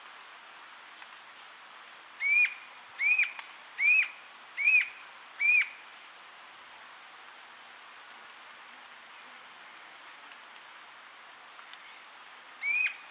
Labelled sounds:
Sclater's Antwren (Myrmotherula sclateri)
- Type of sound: song